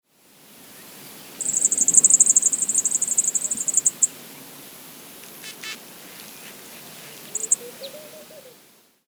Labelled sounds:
White-winged Widowbird (Euplectes albonotatus)
- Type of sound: song
- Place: Vaalkop Dam, Bird Sanctuary section, North West, South Africa
- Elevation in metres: 1000
- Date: 2016-12-24 07:00
- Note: A short clip with some high Locustella-like sounds and then some odd nasal noises